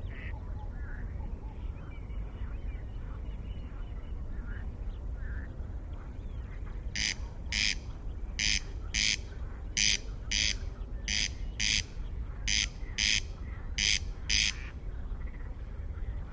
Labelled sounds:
Corn Crake (Crex crex)
- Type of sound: song